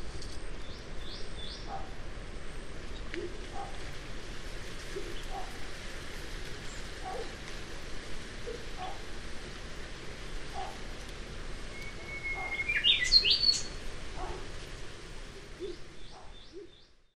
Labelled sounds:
Fiji Bush Warbler (Horornis ruficapilla)
- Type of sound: song